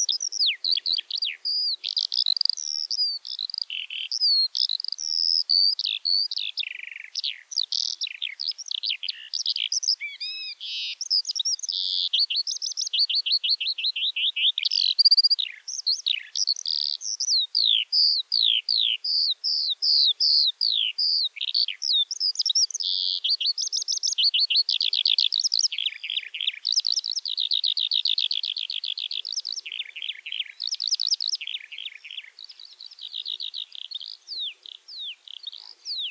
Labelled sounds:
Eurasian Skylark (Alauda arvensis)
- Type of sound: song